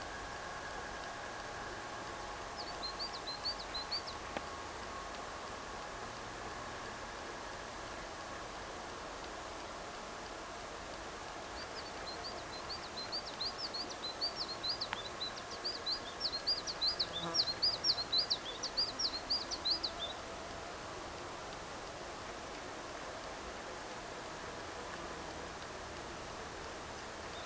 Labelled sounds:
Common Chiffchaff (Phylloscopus collybita)
- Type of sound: song